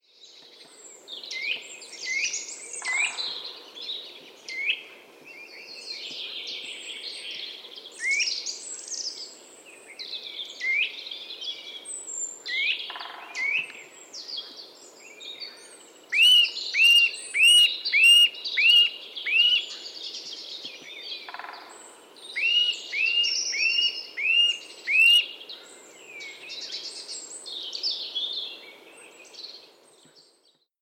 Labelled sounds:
Eurasian Nuthatch (Sitta europaea)
- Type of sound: call
- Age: adult
- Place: Tyresta National Park, Sweden
- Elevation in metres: 70
- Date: 2021-04-04 10:00
- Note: Calling from spruce